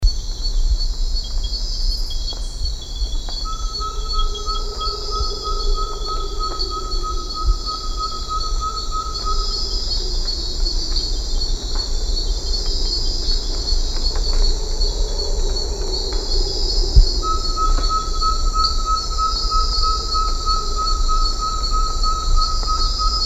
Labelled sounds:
Central American Pygmy Owl (Glaucidium griseiceps)
- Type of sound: song
- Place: Bartóla, Nicaragua
- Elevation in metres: 20
- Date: 2004-04-09 05:00